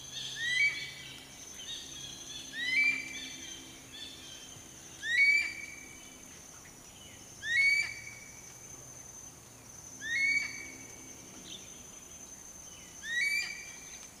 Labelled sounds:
Changeable Hawk-Eagle (Nisaetus cirrhatus)
- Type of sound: call
- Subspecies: limnaeetus
- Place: Kuala Selangor, Selangor., Malaysia
- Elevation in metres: 10
- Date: 2023-03-03 08:30